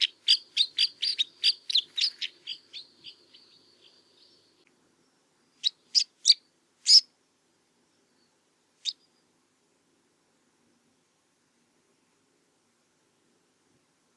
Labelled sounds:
White-winged Snowfinch (Montifringilla nivalis)
- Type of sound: song